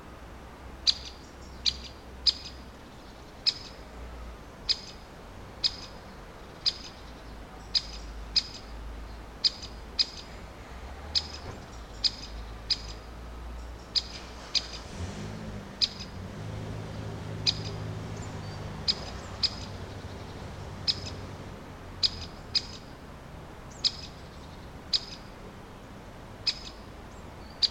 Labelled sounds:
Great Spotted Woodpecker (Dendrocopos major)
- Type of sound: call